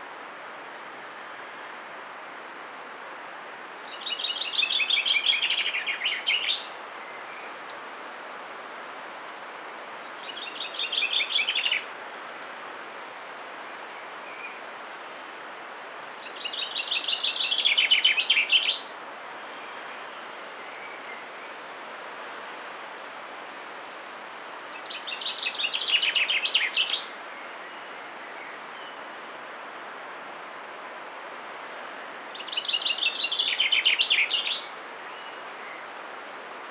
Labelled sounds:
Common Chaffinch (Fringilla coelebs)
- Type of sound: song